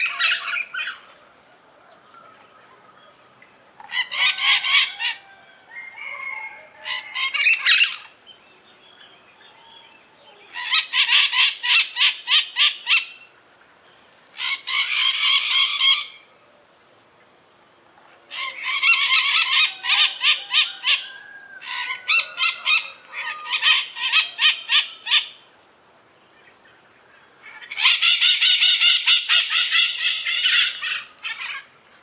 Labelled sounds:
White-eyed Parakeet (Psittacara leucophthalmus)